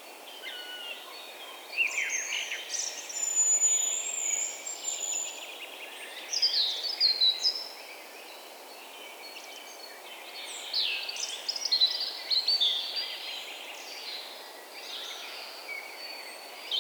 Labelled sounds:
Hazel Grouse (Tetrastes bonasia)
- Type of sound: song